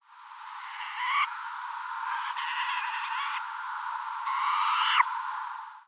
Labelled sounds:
Short-eared Owl (Asio flammeus)
- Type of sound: call
- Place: Fitzpatrick Drive, Fort Edward Grasslands, NY, United States
- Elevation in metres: 50
- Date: 2011-12-30 16:30
- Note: Two birds just emerged from day roost; some aggressive interaction between the two